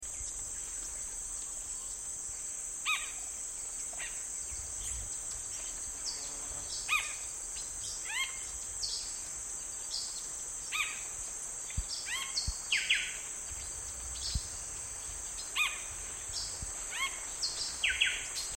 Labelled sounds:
Plain-crowned Spinetail (Synallaxis gujanensis)
- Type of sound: call
- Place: San Lorenzo, Loreto, Peru
- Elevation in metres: 160
- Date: 2013-06-09